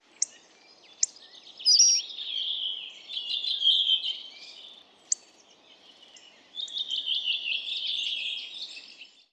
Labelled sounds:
Hawfinch (Coccothraustes coccothraustes)
- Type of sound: call, song
- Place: Baggböle, Umeå, Västerbottens län, Sweden
- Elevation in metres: 10
- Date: 2021-04-28 08:00